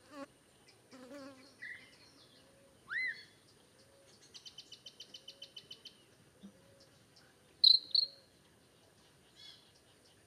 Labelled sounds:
Yellow-breasted Chat (Icteria virens)
- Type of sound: song